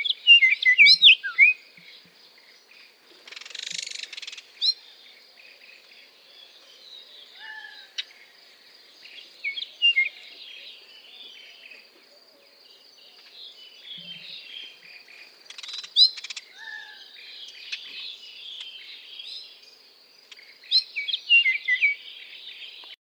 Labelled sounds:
Scott's Oriole (Icterus parisorum)
- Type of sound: song